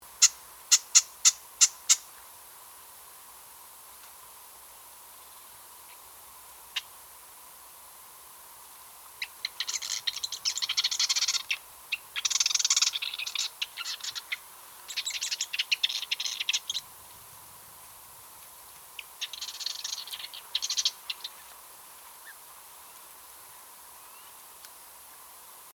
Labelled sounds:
Marsh Wren (Cistothorus palustris)
- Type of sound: subsong
- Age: juvenile
- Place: Catnip Reservoir, Washoe County, Nevada, United States
- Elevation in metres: 1800
- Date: 2020-07-10 10:30
- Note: About 5m away marsh on edge of lake amidst sagebrush steppe. Song is a bit aberrant so I'm assuming this is a juvenile subsong